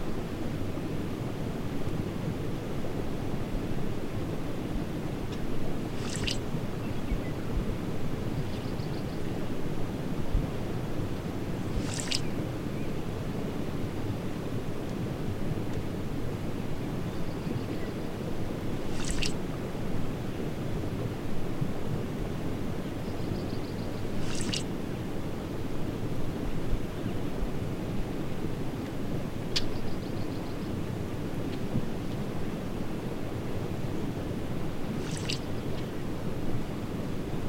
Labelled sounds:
Brewer's Blackbird (Euphagus cyanocephalus)